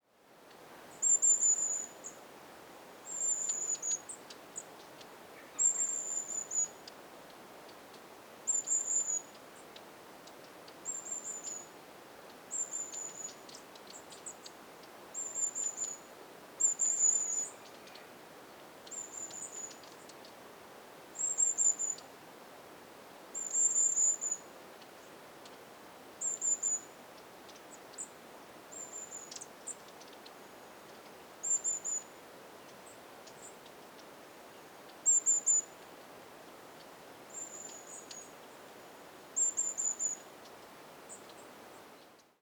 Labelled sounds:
Long-tailed Tit (Aegithalos caudatus)
- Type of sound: call, flight call
- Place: Sääre, Torgu vald, Saaremaa, Estonia
- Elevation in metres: 10
- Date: 2023-10-23 09:00